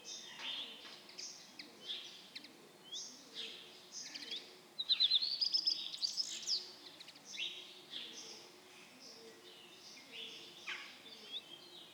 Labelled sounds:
Common Redstart (Phoenicurus phoenicurus)